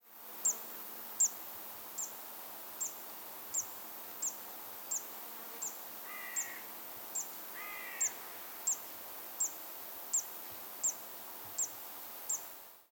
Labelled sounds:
Zitting Cisticola (Cisticola juncidis)
- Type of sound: song
- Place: Gemeinde Koblach (near Koblach), Feldkirch District, Vorarlberg, Austria
- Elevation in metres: 420
- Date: 2022-08-25 10:00